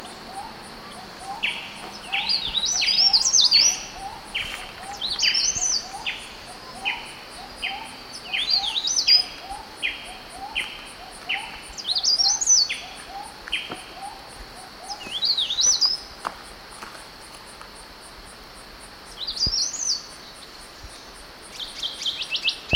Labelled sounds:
Island Leaf Warbler (Phylloscopus poliocephalus)
- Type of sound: song
- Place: Arfak Mountains, Vogelkop, Papua, Indonesia
- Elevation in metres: 1400
- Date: 2018-08-30 11:00